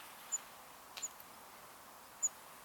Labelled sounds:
Olive-backed Pipit (Anthus hodgsoni)
- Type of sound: alarm call, flight call
- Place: Driebergen-Rijsenburg, Utrechtse Heuvelrug, Utrecht, Netherlands
- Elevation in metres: 10
- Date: 2023-10-09 11:13